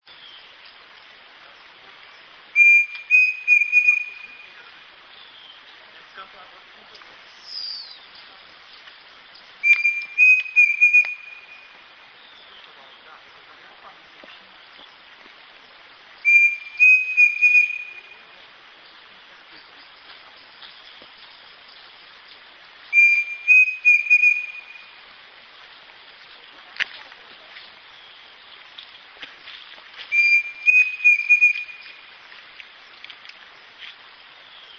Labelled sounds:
Pavonine Cuckoo (Dromococcyx pavoninus)
- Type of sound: song
- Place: Serra da Piedade, Sabará, Minas Gerais, Brazil
- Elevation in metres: 950
- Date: 2009-08-08 11:00